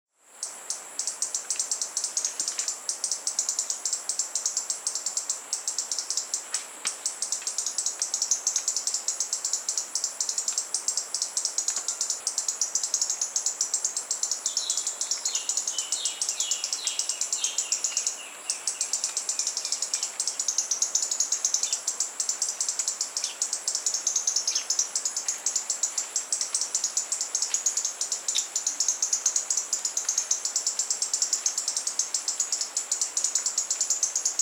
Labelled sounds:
Midget Flowerpecker (Dicaeum aeneum)
- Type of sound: call
- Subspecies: aeneum
- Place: Kunua, lower Aiope R, Autonomous Region of Bougainville, Papua New Guinea
- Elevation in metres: 35
- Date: 2019-10-13 08:00